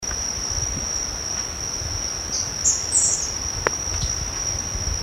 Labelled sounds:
Roraiman Flycatcher (Myiophobus roraimae)
- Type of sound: call
- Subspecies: rufipennis
- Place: Zamora-Chinchipe: Filo de Chumbiriatza, tepui 4.5 km SW Las Orchideas, above "Cabañas Yankuam", Nangaritza Valley, Ecuador
- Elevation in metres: 1550
- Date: 2007-04-09 13:45